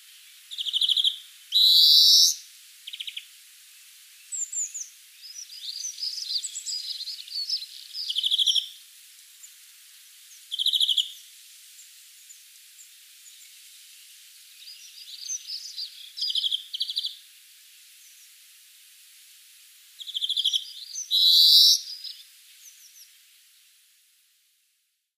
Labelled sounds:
European Greenfinch (Chloris chloris)
- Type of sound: song